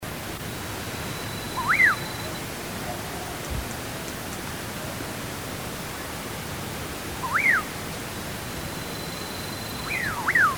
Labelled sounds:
Pauraque (Nyctidromus albicollis)
- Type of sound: song
- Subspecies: albicollis
- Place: Azuay: upper Yunguilla Valley, Ecuador
- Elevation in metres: 1650
- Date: 2008-03-12 05:45
- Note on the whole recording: 2 birds. Semi-arid scrub